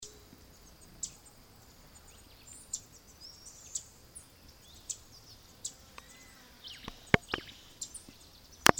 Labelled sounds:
Townsend's Warbler (Setophaga townsendi)
- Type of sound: call
- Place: El Tizatillo, near Tegucigalpa, Honduras
- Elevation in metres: 1300
- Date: 2015-10-25 09:30